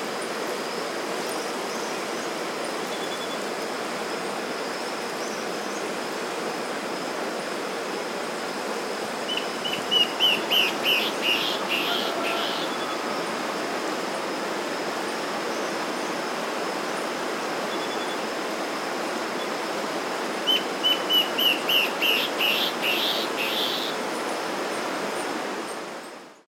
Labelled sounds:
Peruvian Warbling Antbird (Hypocnemis peruviana)
- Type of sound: song